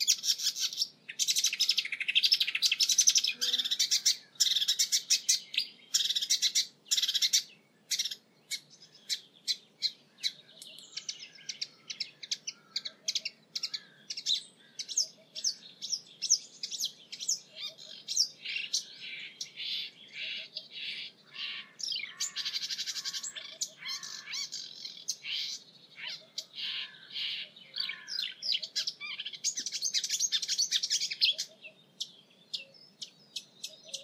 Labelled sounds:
Marsh Warbler (Acrocephalus palustris)
- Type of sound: song